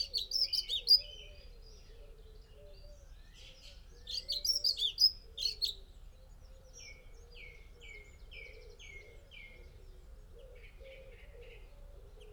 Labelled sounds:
Dunnock (Prunella modularis)
- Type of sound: song